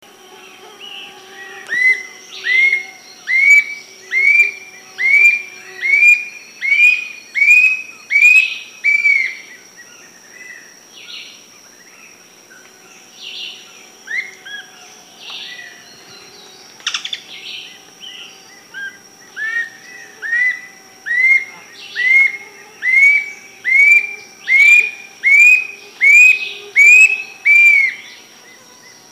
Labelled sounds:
Grey-hooded Attila (Attila rufus)
- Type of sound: song
- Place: Reserva Volta Velha, Itapoá, SC, Brazil
- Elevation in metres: 15
- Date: 2008-12-30 07:20